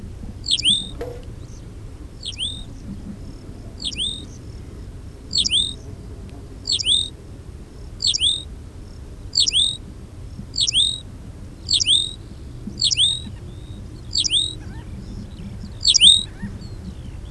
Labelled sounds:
Tawny Pipit (Anthus campestris)
- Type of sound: song
- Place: Diaccia Botrona marsh, Castiglione della Pescaia, Italy
- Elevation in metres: 0
- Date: 2008-06-01 11:30
- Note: One bird takes off from ground and begin a butterfly flight while singing